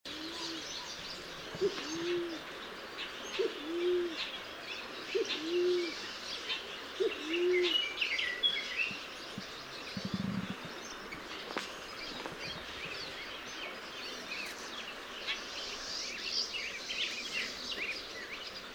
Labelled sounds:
Band-tailed Pigeon (Patagioenas fasciata)
- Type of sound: call, song
- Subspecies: fasciata
- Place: Portal, Arizona, United States
- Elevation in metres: 1400
- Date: 2015-05-13 07:39
- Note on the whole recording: long series of songs and growling calls (e.g., 7:25); removed 2 minutes and 20 seconds at 8:10, 2 minutes at (new) 8:30, and 20 seconds at (new) 9:30; multiple pigeons involved out of dozens present